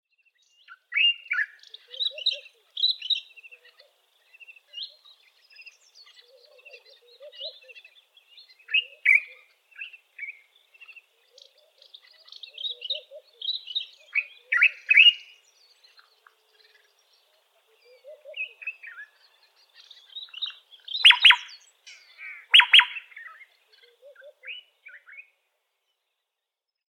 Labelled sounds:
Long-billed Crombec (Sylvietta rufescens)
- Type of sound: call
- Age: adult
- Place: City of Matlosana (near Klerksdorp), Southern DC, North West, South Africa
- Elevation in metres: 1400
- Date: 2022-02-26 05:30
- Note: Well wooded kloof along steep hillside